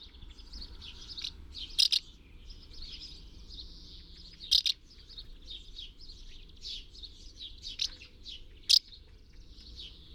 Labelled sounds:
Common House Martin (Delichon urbicum)
- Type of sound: call
- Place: Ryedale District (near Helperthorpe), North Yorkshire, England, United Kingdom
- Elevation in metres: 80
- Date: 2008-07-13
- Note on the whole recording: House martin calls ... not filtered ... parabolic ... background noise ... recorded close to nest